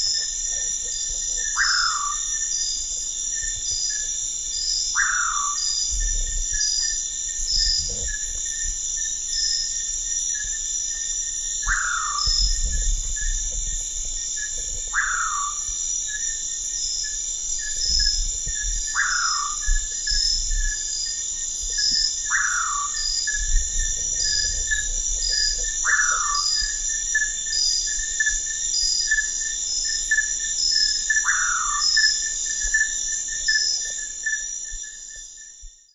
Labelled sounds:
Ocellated Poorwill (Nyctiphrynus ocellatus)
- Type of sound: song